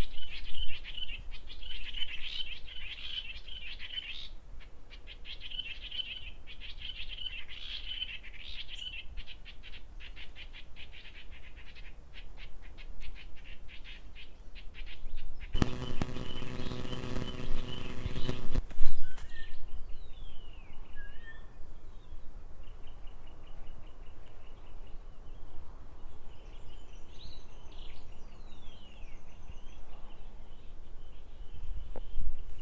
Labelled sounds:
Cape Batis (Batis capensis)